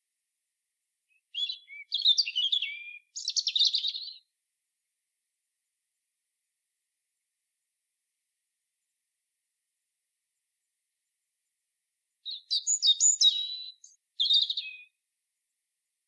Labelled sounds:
European Robin (Erithacus rubecula)
- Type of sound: song